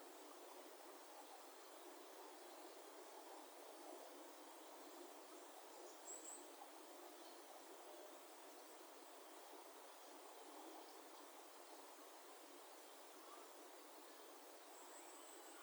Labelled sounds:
Goldcrest (Regulus regulus)